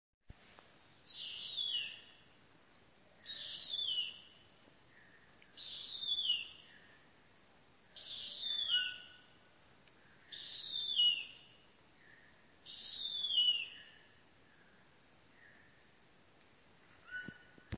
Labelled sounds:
Harpy Eagle (Harpia harpyja)
- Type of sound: begging call, call
- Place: Refugio Amazonas, Mammal Clay Lick, Peru
- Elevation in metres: 240
- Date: 2018-05-03 16:30